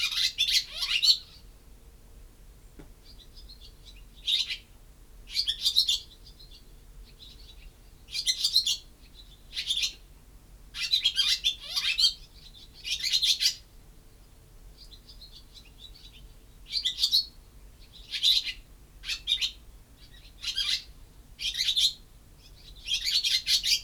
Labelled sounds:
Barn Swallow (Hirundo rustica)
- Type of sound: call